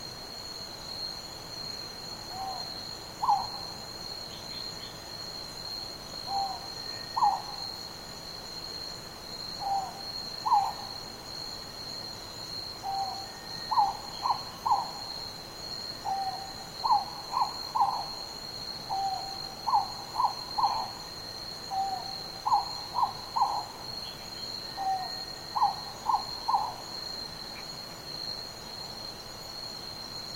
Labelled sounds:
Luzon Hawk-Owl (Ninox philippensis)
- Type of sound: song